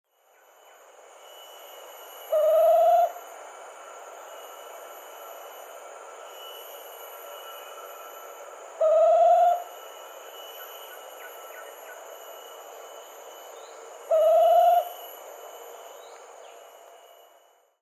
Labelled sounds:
Large Frogmouth (Batrachostomus auritus)
- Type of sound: call
- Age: adult
- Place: Taman Negara (Merapoh), Pahang, Malaysia
- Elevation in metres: 180
- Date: 2018-07-06 05:30